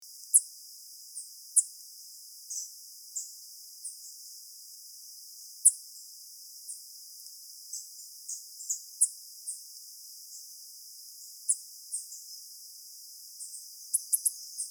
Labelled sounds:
Blue-necked Tanager (Stilpnia cyanicollis)
- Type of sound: call
- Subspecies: caeruleocephala
- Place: Old Loja-Zamora road, Zamora-Chinchipe, Ecuador
- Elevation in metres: 1400
- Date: 2007-12-23 07:40
- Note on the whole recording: calls from a pair in a tree; flight calls as they flew out of the tree at the end of the cut